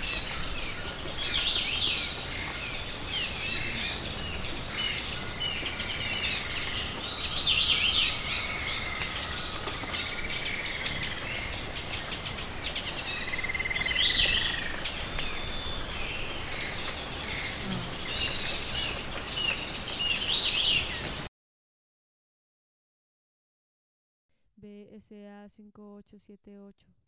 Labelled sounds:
Dusky-capped Greenlet (Pachysylvia hypoxantha)